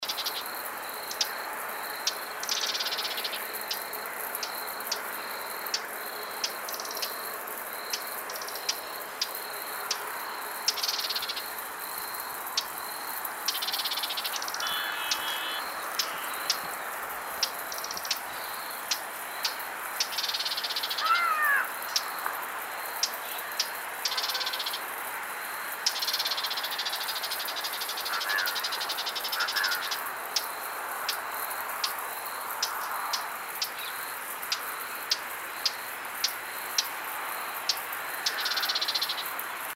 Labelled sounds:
Lesser Whitethroat (Sylvia curruca)
- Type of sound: call
- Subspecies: halimodendri
- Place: Sultanpur Bird Sanctuary, India
- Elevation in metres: 220
- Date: 2012-11-02 15:30
- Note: Two birds seen in thick cover next to the pathway at the edge of the park